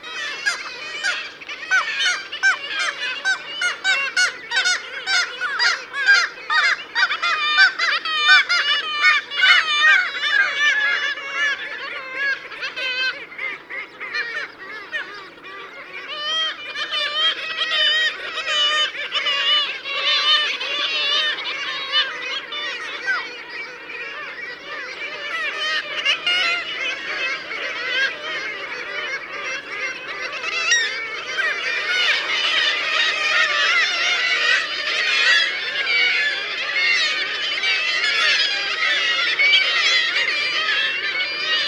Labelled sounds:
Black-legged Kittiwake (Rissa tridactyla)
- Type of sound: call
- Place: Bempton Cliffs, Flamborough Head, Northumberland, United Kingdom
- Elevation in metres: 40
- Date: 2013-07-08 15:13
- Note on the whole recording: Breeding koloni